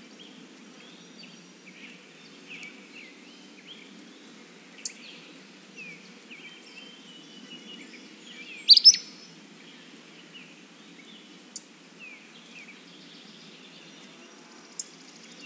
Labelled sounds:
Acadian Flycatcher (Empidonax virescens)
- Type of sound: song